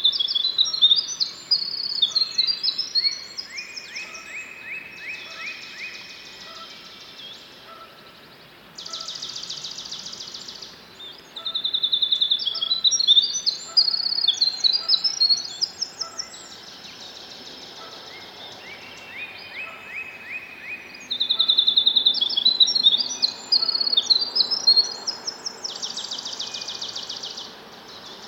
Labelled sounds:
Winter Wren (Troglodytes hiemalis)
- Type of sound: song